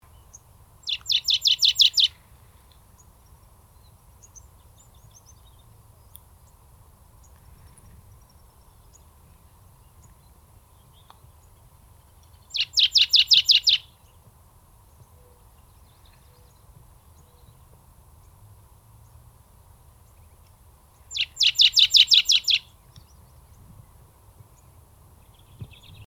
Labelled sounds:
Canyon Towhee (Melozone fusca)
- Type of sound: song
- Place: Proctor Rd, Pima County, Arizona, United States
- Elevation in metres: 1300
- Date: 2021-05-19 05:30